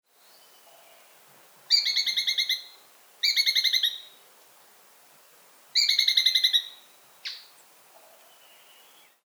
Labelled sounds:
Spillmann's Tapaculo (Scytalopus spillmanni)
- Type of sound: call
- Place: Reserva Rio Blanco, Aguas de Manizales, Manizales, Colombia
- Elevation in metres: 2600
- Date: 2017-02-04 07:33